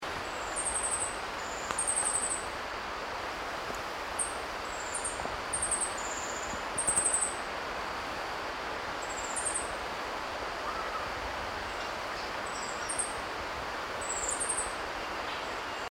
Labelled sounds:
Blue-faced Parrotfinch (Erythrura trichroa)
- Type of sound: call
- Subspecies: sigillifer
- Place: "Ambua Lodge" area, Southern Highlands Province, Papua New Guinea
- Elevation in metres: 2080
- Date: 1996-08-10
- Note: Reference: NG4: 1:15:55-1:16:20-1:16:33